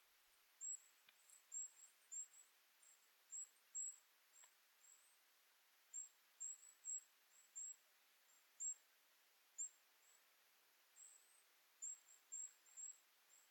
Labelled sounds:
Goldcrest (Regulus regulus)
- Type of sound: call
- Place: Nassereith, Imst, Tirol, Austria
- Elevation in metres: 1500
- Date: 2019-07-23 14:35
- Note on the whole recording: Hi, same bird as in XC490886 and XC490890. Perhaps Certhia familiaris? And another bird I'm not sure about that appears at min 0:31. Best regards, Anna